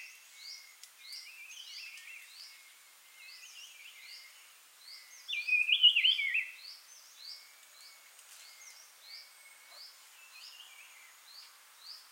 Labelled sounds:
Brown-cheeked Fulvetta (Alcippe poioicephala)
- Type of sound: song